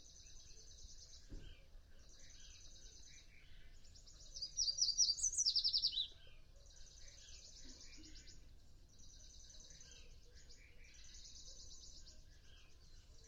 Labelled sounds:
American Yellow Warbler (Setophaga aestiva)
- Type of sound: song